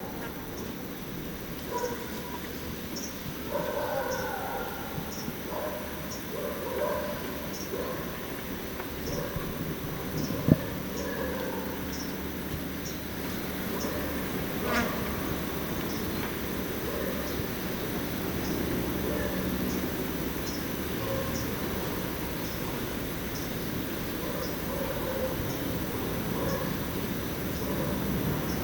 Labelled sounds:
Arctic Warbler (Phylloscopus borealis)
- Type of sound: call
- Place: 159A 22.5K Taiwan, Chiayi County, Taiwan Province, Taiwan
- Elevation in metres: 700
- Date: 2019-10-29 11:20
- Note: Two-notes call. Supposed to be Arctic Warbler, just be conservative. Sound Device Mixpre 3+ Telinga PRO-8 with Stereo MK2 microphone and 22" parabola